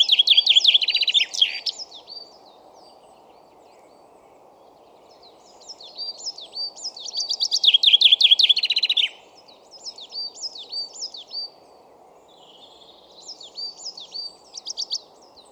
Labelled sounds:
Common Chaffinch (Fringilla coelebs)
- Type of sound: song